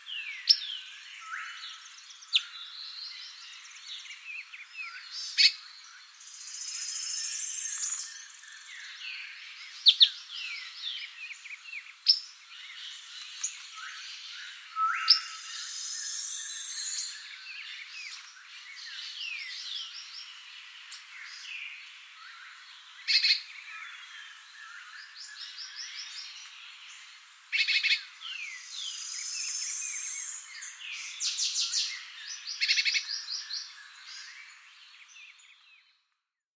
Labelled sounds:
Thick-billed Euphonia (Euphonia laniirostris)
- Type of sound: call
- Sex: male
- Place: Jorupe reserve, east of Macará, Loja, Ecuador
- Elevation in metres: 700
- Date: 2015-01-19 10:00
- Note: same bird as XC210967